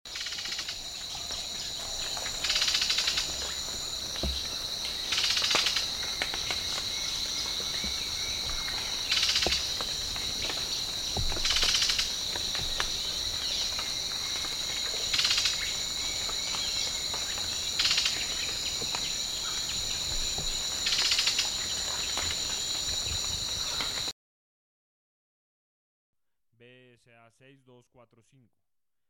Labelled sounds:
White-breasted Wood Wren (Henicorhina leucosticta)
- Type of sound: call
- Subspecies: leucosticta
- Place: PNN Chiribiquete, cunaré- Amú, Colombia
- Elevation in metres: 350
- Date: 2001-01-02